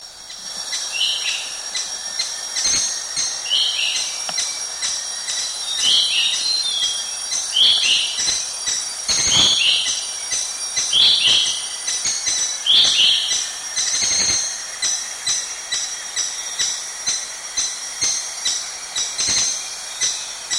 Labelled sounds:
Maroon Woodpecker (Blythipicus rubiginosus)
- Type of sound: call
- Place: Sabah, Malaysia